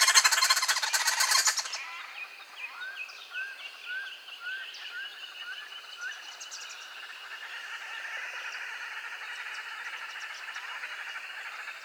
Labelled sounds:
Common Scimitarbill (Rhinopomastus cyanomelas)
- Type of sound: call
- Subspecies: schalowi
- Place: Malawi - Vwaza Marsh NP, north entrance, nr Rumphi, Northern Region, Malawi
- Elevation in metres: 1200
- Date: 2015-11-30 06:24